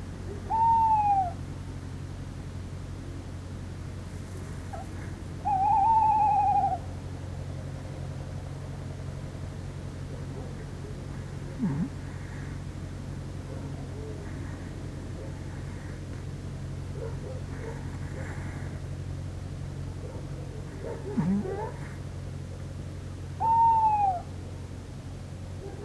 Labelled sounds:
Tawny Owl (Strix aluco)
- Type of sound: song